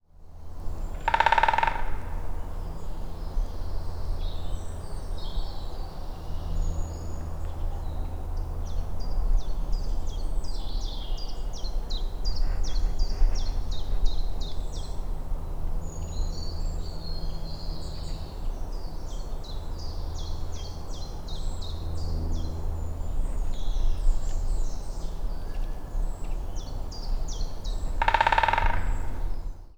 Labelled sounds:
Great Spotted Woodpecker (Dendrocopos major)
- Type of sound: drumming
- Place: East Hertfordshire District, Hertfordshire, England, United Kingdom
- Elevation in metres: 90
- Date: 2024-03-21 10:43